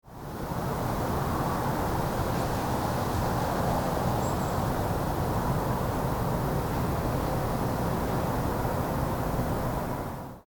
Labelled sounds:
Goldcrest (Regulus regulus)
- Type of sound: flight call, nocturnal flight call
- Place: Pihlajamäki, Helsinki, Uusimaa, Finland
- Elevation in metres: 40
- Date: 2019-10-03 01:45